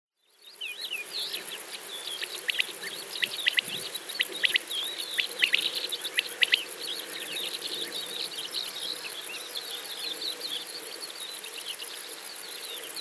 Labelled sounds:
Common Quail (Coturnix coturnix)
- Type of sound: song
- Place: Podgorica, Gradska opština Golubovci, Glavni grad Podgorica, Montenegro
- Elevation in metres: 20
- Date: 2016-06-19 10:00